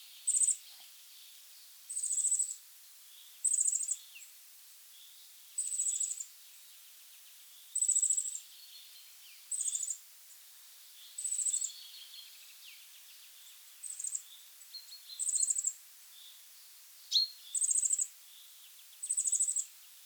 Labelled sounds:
Goldcrest (Regulus regulus)
- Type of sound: call
- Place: Gmina Łabowa (near Kotów), nowosądecki, Małopolskie, Poland
- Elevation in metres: 750
- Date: 2021-04-10 11:00